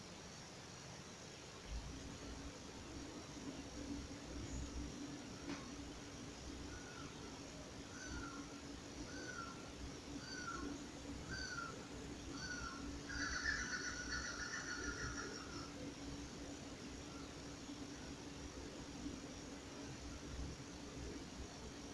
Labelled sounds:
Great Spotted Cuckoo (Clamator glandarius)
- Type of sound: nocturnal flight call
- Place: Cuenca Alta del Manzanares (near Soto del Real), Madrid, Comunidad de Madrid, Spain
- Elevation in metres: 950
- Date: 2020-04-20 03:00
- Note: Grabación realizada durante la noche (NocMig) En urbanización con zonas ajardinadas y colindante con pastizales en localidad aledaña a la Sierra de Guadarrama. No se alteró el audio de forma significativa